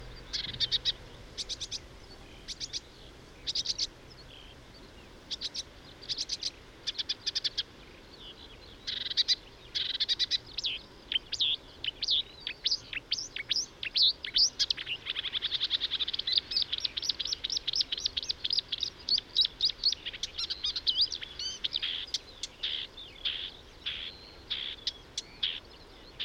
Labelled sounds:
Marsh Warbler (Acrocephalus palustris)
- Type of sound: song
- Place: Hålanda, Ale Municipality, Västra Götaland County, Sweden
- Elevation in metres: 50
- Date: 2018-06-17 05:30
- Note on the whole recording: Another recording of the same bird as in XC420699, Telinga Pro V with Stereo DAT mic and Telinga High-Wind cover, distance some 30 meters. I am standing in a field with very high grass and the bird is sitting unseen, close to a ditch/creek, and slightly to the right of the parabola's focus. This morning there is a fairly strong wind in the high grass, but it does not cause microphone noise, just the nice sound of wind. So I did not apply any filter. There is no other appreciable noise except at a few occasions when the high grass hits the parabola